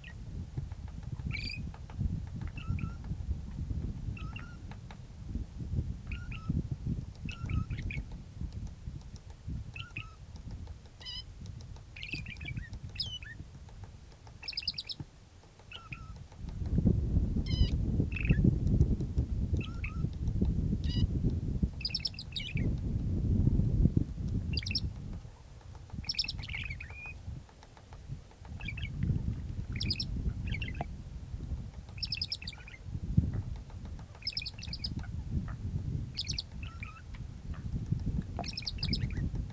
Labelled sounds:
Loggerhead Shrike (Lanius ludovicianus)
- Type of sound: song